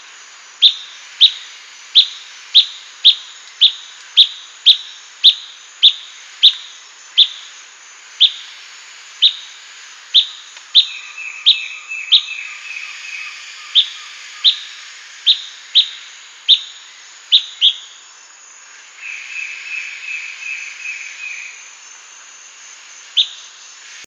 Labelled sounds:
White-throated Pewee (Contopus albogularis)
- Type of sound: song